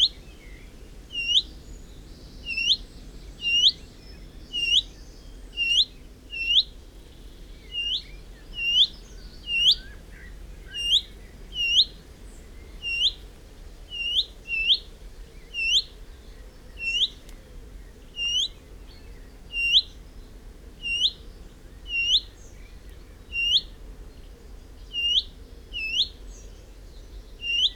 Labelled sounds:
Willow Warbler (Phylloscopus trochilus)
- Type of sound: call